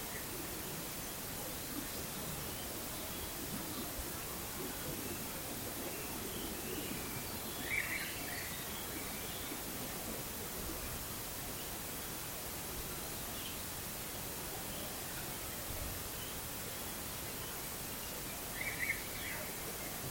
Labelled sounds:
Crested Serpent Eagle (Spilornis cheela)